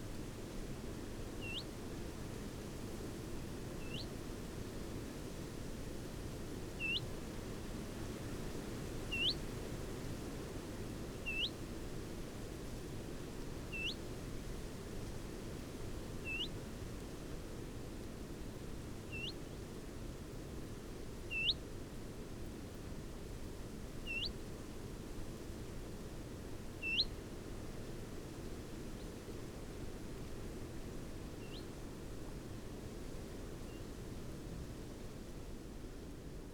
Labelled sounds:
Willow Warbler (Phylloscopus trochilus)
- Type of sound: call